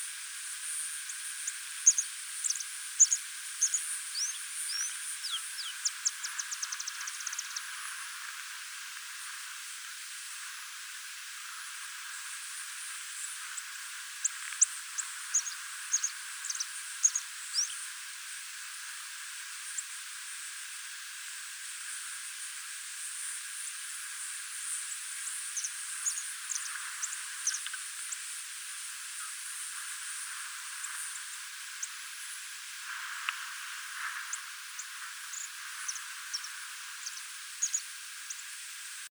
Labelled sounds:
Botteri's Sparrow (Peucaea botterii)
- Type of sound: song